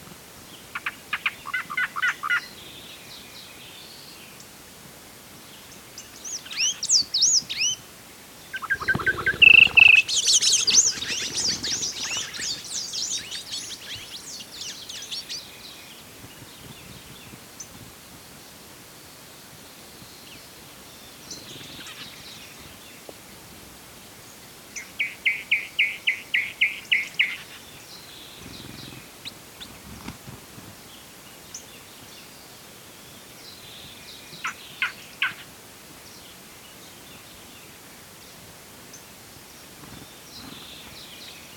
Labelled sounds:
Patagonian Mockingbird (Mimus patagonicus)
- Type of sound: song